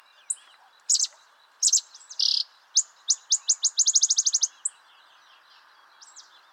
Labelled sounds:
Botteri's Sparrow (Peucaea botterii)
- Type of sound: song
- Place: San Agustín Etla, San Pablo Etla, Oaxaca, Mexico
- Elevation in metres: 1700
- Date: 2021-06-08 07:30